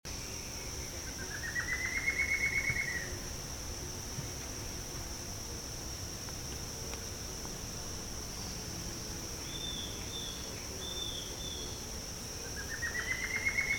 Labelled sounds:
Rusty-breasted Antpitta (Grallaricula ferrugineipectus)
- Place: Vereda Los Bohíos, Hacienda Tintiná, Cuenca río Tapias, Guadual y borde de cañada, Colombia
- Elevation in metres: 830
- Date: 2002-03-02